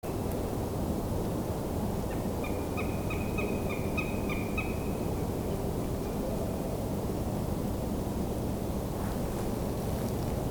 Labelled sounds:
Northern Goshawk (Accipiter gentilis)
- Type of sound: call
- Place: Zvenigovsky District, Mari El Republic, Russian Federation
- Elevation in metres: 60
- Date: 2014-02-15 10:00